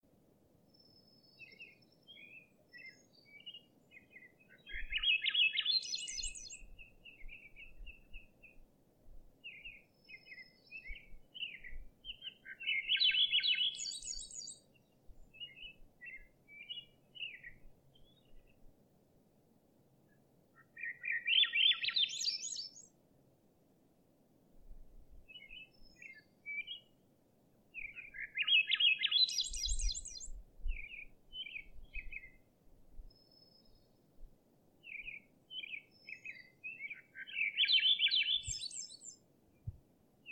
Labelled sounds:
Swainson's Thrush (Catharus ustulatus)
- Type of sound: song
- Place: Elmendorf Air Force Base, Anchorage, Alaska, United States
- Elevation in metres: 60
- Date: 2017-05-27 10:00